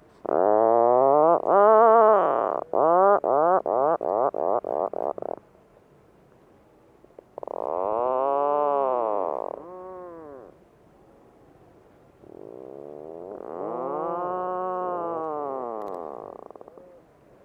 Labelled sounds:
Atlantic Puffin (Fratercula arctica)
- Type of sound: call